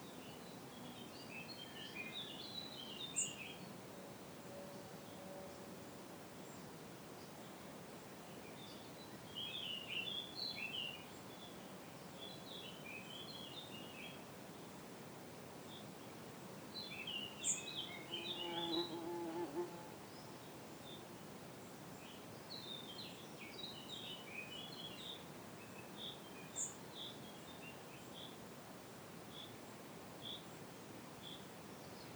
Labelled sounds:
Spotted Flycatcher (Muscicapa striata)